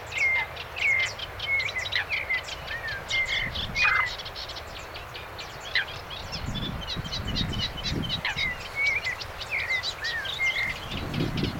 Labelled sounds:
African Reed Warbler (Acrocephalus baeticatus)
- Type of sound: song